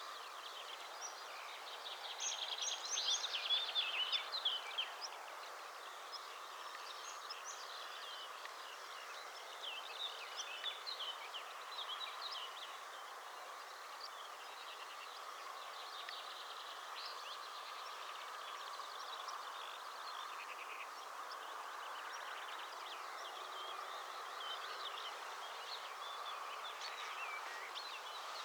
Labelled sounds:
Tree Pipit (Anthus trivialis)